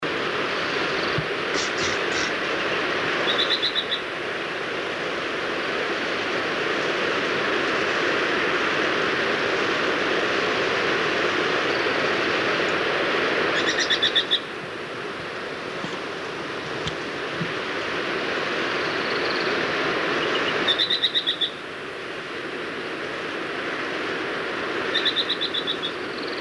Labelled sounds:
Vilcabamba Tapaculo (Scytalopus urubambae)
- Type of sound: call, song
- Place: Cusco: Sta Teresa Valley: Río Ucumare: near Totora, Peru
- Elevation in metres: 3700
- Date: 1990-12-28